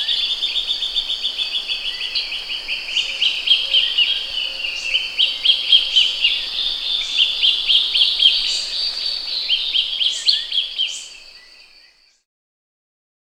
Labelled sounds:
Philippine Hawk-Cuckoo (Hierococcyx pectoralis)
- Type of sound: song